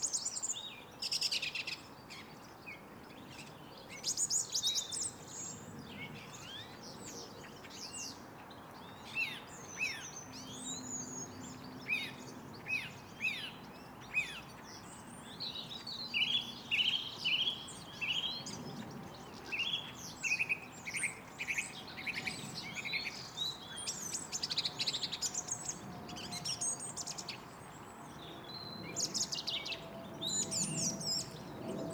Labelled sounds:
Song Thrush (Turdus philomelos)